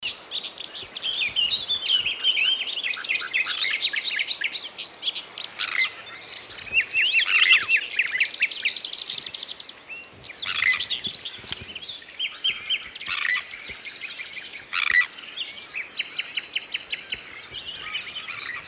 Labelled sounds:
Sandwich Tern (Thalasseus sandvicensis)
- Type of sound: song
- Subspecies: sandvicensis
- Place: Netherlands Mokbaai, Texel, Netherlands
- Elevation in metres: 4
- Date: 2010-05-01 9:32